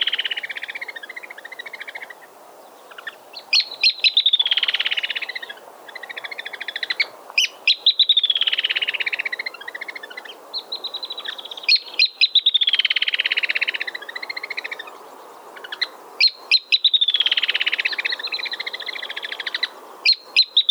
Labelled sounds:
Creamy-crested Spinetail (Cranioleuca albicapilla)
- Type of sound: song